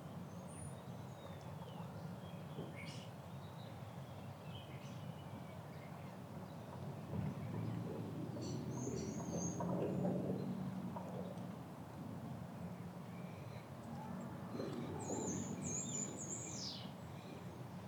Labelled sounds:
Short-toed Treecreeper (Certhia brachydactyla)